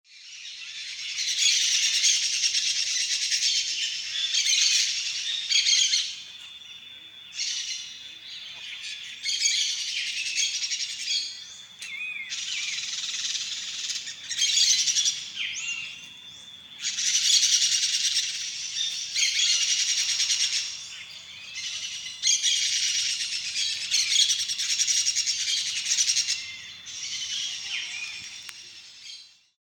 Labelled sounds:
Yellow-chevroned Parakeet (Brotogeris chiriri)
- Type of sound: call
- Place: Parque do Flamengo, Rio de Janeiro, RJ, Brazil
- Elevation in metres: 0
- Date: 2021-05-02 07:44